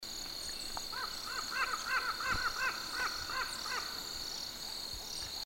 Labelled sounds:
Bismarck Crow (Corvus insularis)
- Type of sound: flight call
- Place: New Ireland, Bismarck Archipelago, Papua New Guinea
- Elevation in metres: 700
- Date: 2008-09-07 10:00
- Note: This taxon probably a good species: Island Crow